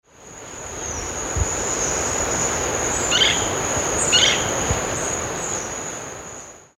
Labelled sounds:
Black-cheeked Woodpecker (Melanerpes pucherani)
- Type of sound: call
- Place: Pichincha: Río Guaycuyacu, Ecuador
- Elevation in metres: 600
- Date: 2002-07-23 14:10